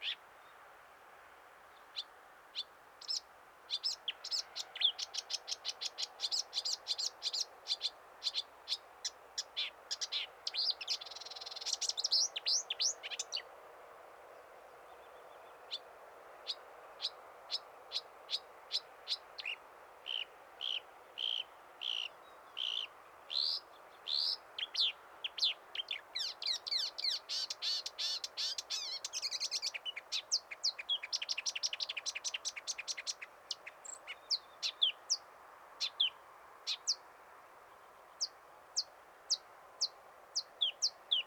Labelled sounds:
Marsh Warbler (Acrocephalus palustris)
- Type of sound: song